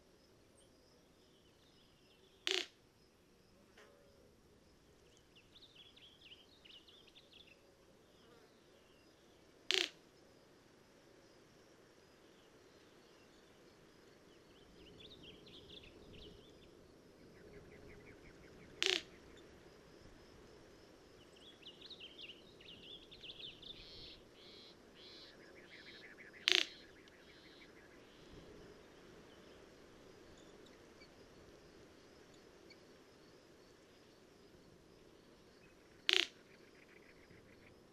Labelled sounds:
Greater Roadrunner (Geococcyx californianus)
- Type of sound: bill rattle